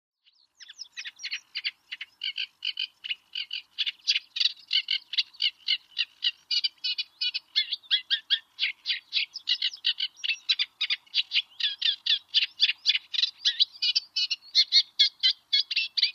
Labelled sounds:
Eurasian Reed Warbler (Acrocephalus scirpaceus)
- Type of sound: song
- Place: Doelpolder, Doel, Oost-Vlaanderen, Belgium
- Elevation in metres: 0
- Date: 2021-06-16 05:45